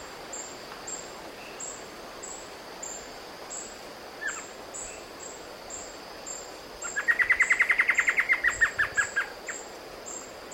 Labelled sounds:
Large-billed Antwren (Herpsilochmus longirostris)
- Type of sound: song